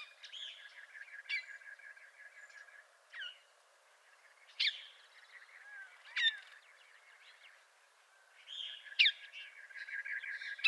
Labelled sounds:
Bullock's Oriole (Icterus bullockii)
- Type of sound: dawn calling